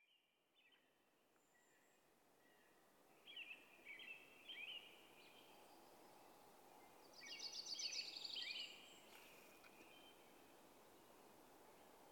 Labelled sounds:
Myrtle Warbler (Setophaga coronata)
- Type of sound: song
- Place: Dromore Trails Middle Loop, Canada
- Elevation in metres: 20
- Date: 2021-04-30 08:45